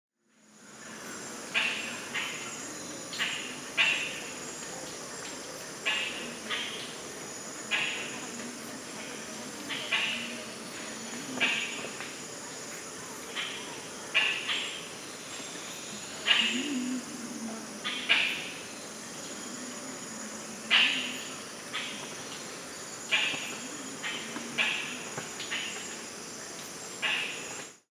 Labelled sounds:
Oriental Dollarbird (Eurystomus orientalis)
- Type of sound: call
- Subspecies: waigiouensis
- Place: near Marandan Weser, Batanta, Indonesia
- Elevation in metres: 30
- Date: 2019-08-23 09:00